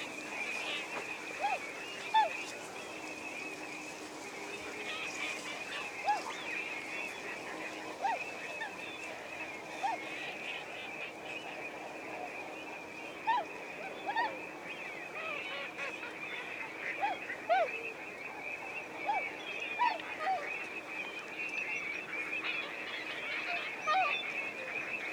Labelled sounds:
Tundra Swan (Cygnus columbianus)
- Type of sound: call